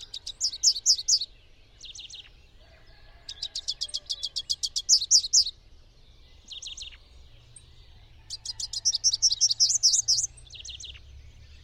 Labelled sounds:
Rufous-capped Warbler (Basileuterus rufifrons)
- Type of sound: song